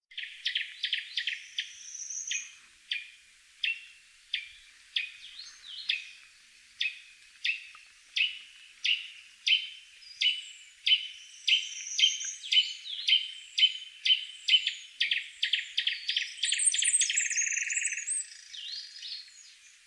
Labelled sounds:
Common Bush Tanager (Chlorospingus flavopectus)
- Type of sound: dawn song
- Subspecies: cinereocephalus
- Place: Villa Rica-Oxapampa road, Pasco, Peru
- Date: 2008-08-03 06:00